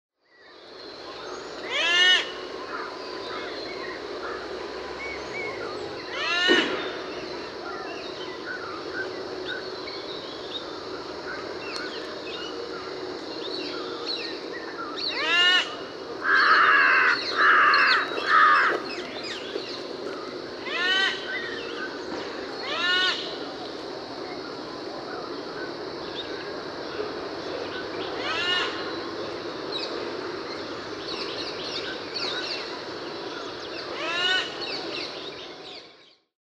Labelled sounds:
Sri Lanka Grey Hornbill (Ocyceros gingalensis)